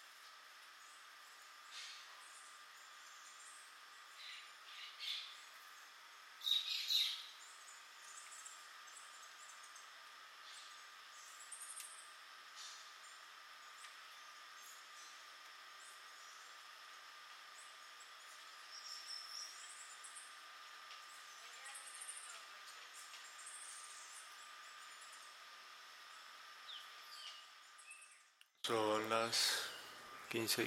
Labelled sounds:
Social Flycatcher (Myiozetetes similis)
- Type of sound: song